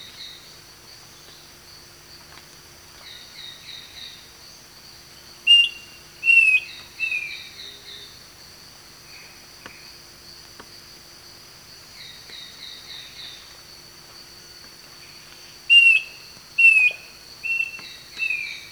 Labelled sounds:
Chestnut-backed Antbird (Poliocrania exsul)
- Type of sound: song